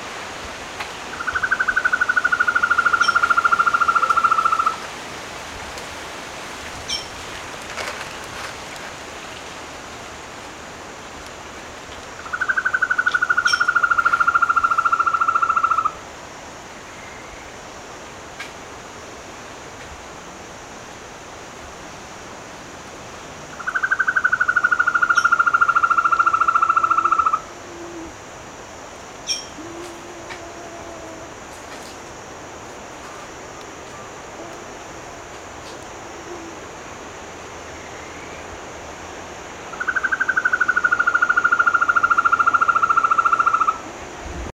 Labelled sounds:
Masked Antpitta (Hylopezus auricularis)
- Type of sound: song